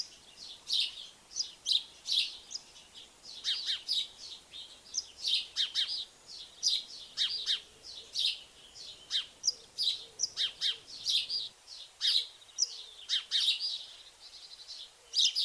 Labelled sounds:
House Sparrow (Passer domesticus)